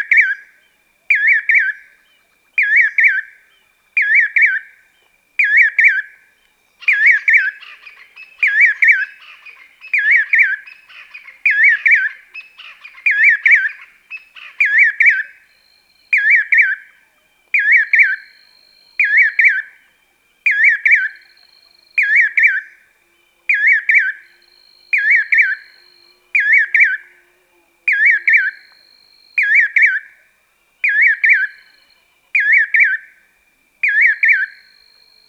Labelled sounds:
Donaldson Smith's Nightjar (Caprimulgus donaldsoni)
- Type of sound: song